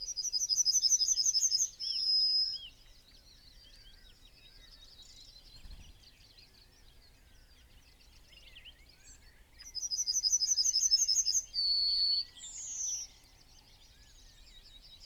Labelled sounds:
Yellowhammer (Emberiza citrinella)
- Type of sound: song